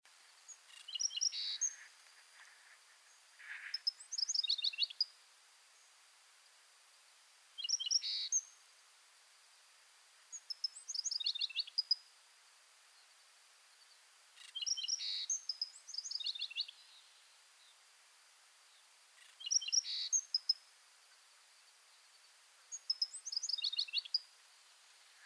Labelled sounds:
Black-throated Sparrow (Amphispiza bilineata)
- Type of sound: song
- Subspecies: deserticola
- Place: East Turkey Creek outflow, Chiricahua Mountains, Cochise County, Arizona, United States
- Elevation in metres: 1300
- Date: 2010-07-31 07:10